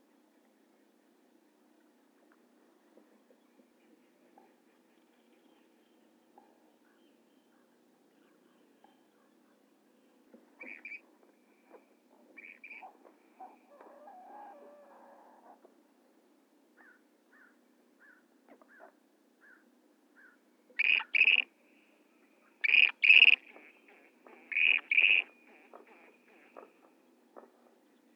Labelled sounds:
Western Grebe (Aechmophorus occidentalis)
- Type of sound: song